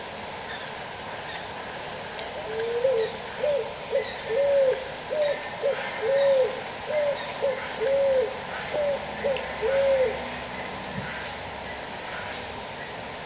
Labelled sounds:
Picazuro Pigeon (Patagioenas picazuro)
- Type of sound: song
- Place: Sitio Tomio, Salete, Santa Catarina State, Brazil
- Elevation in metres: 460
- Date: 2011-07-13 15:29